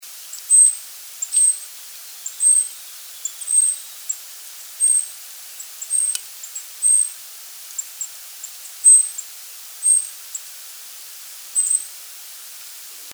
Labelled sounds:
Goldcrest (Regulus regulus)
- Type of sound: call
- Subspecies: yunnanensis
- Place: Mengbi Pass, Maerkang-Balangshan highway, Sichuan, China
- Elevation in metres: 3700
- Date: 2006-05-11 10:30